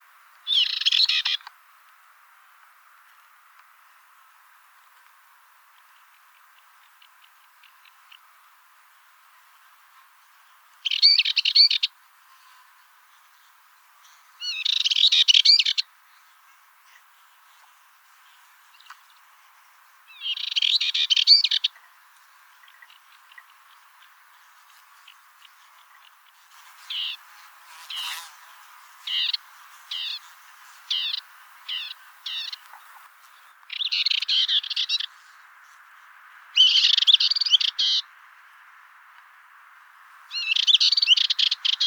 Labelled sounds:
Dartford Warbler (Curruca undata)
- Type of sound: call, song
- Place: Isola del Giglio, Provincia di Grosseto, Toscana, Italy
- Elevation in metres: 130
- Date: 2015-03-30 14:30